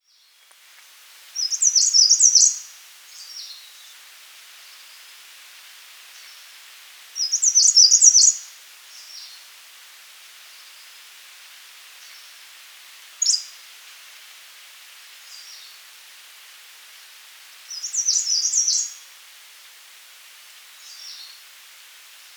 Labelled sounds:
Davison's Leaf Warbler (Phylloscopus intensior)
- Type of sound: song
- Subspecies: muleyitensis
- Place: Chiang Rai HRDI, Huai Chomphu, Mueang Chiang Rai District, Chiang Rai, Thailand
- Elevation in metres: 1550
- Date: 2023-12-24 14:39